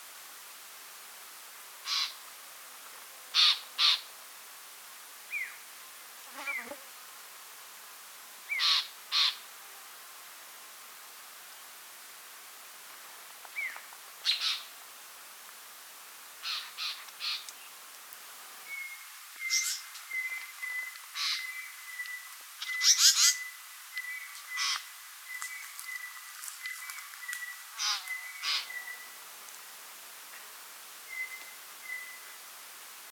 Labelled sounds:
Blue-mantled Crested Flycatcher (Trochocercus cyanomelas)
- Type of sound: call